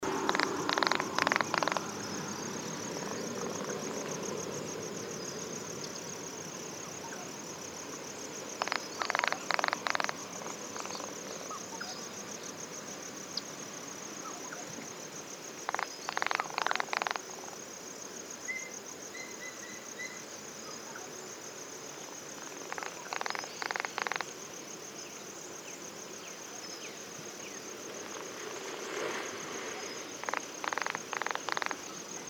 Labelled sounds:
Flappet Lark (Mirafra rufocinnamomea)
- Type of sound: wing flapping in flight
- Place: Munkonge, Northern Province, Zambia
- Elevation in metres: 1400
- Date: 2021-12-19